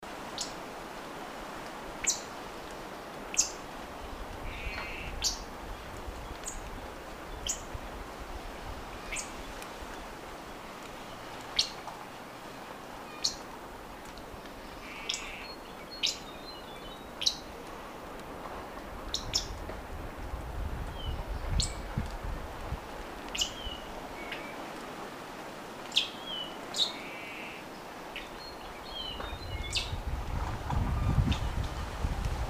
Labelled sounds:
Lesser Melampitta (Melampitta lugubris)
- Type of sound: call
- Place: Kumul Lodge, Enga province, Papua New Guinea
- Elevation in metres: 2750
- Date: 2009-08-08 14:00